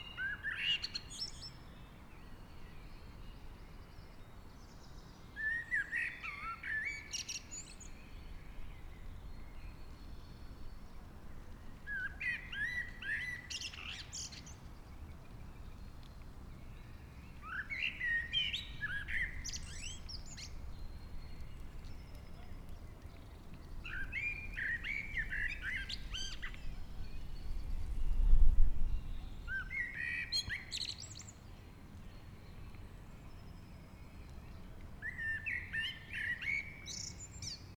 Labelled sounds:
Common Blackbird (Turdus merula)
- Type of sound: song